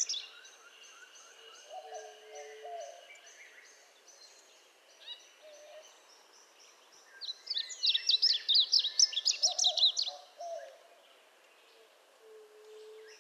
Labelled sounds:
Varied Bunting (Passerina versicolor)
- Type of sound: song